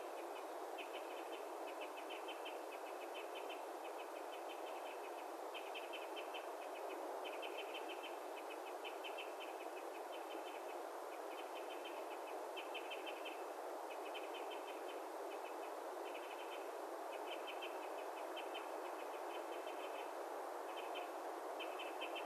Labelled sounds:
Red Crossbill (Loxia curvirostra)
- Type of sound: call